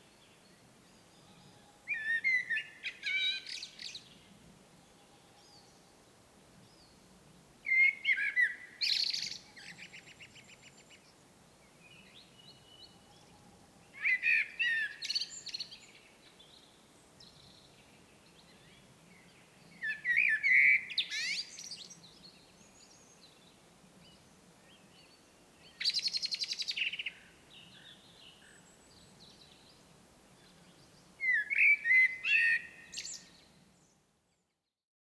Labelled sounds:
Common Blackbird (Turdus merula)
- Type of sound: song